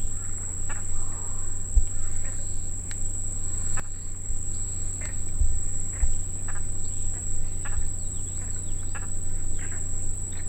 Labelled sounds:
Great Lizard Cuckoo (Coccyzus merlini)